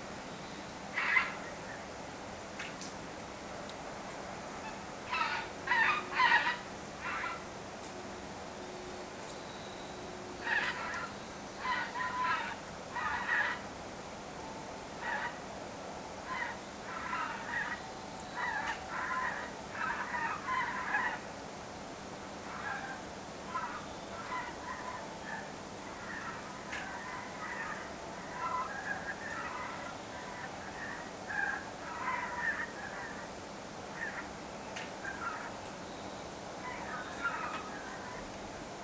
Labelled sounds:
Greater White-fronted Goose (Anser albifrons)
- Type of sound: nocturnal flight call